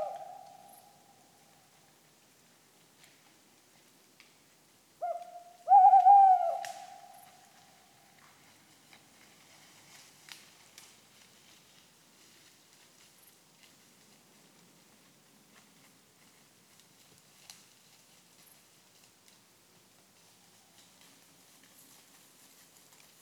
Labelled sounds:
Tawny Owl (Strix aluco)
- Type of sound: song